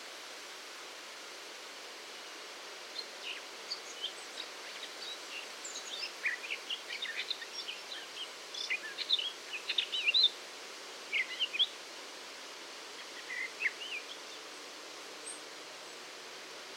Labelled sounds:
Eurasian Blackcap (Sylvia atricapilla)
- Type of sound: song